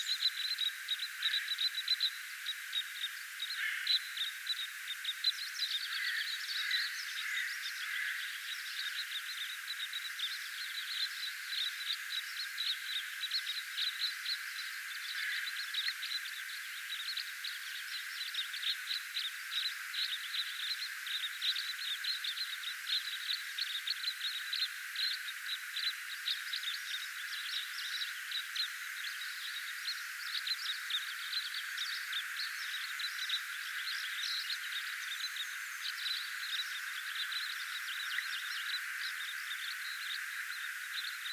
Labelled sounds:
Red Crossbill (Loxia curvirostra)
- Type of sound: call